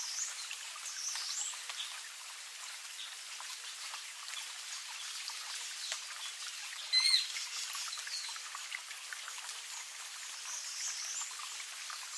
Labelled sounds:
Knysna Woodpecker (Campethera notata)
- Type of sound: call